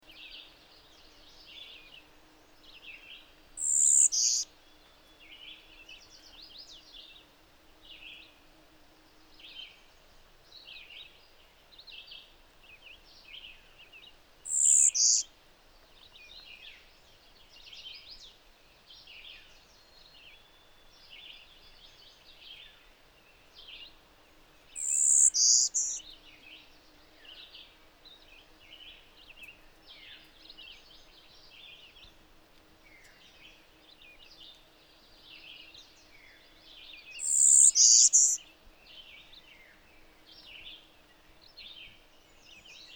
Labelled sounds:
Golden-winged Warbler (Vermivora chrysoptera)
- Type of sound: song
- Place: Cramer Road, Lake Co., Minnesota, United States
- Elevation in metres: 420
- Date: 2012-06-06 12:45
- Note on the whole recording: natural vocalization from a male bird high in a large alder bush, after interacting with a neighboring male. This cut given shortly after XC103586 as the bird was slowly working his way back in to full primary song after the interaction with the other bird